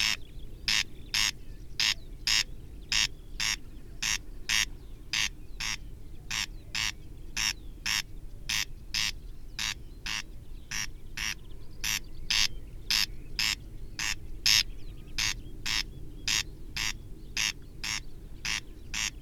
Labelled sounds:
Corn Crake (Crex crex)
- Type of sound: song